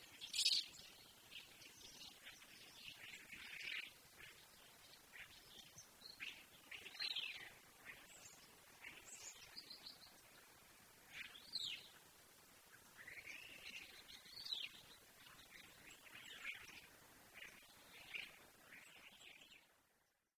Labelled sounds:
Common Starling (Sturnus vulgaris)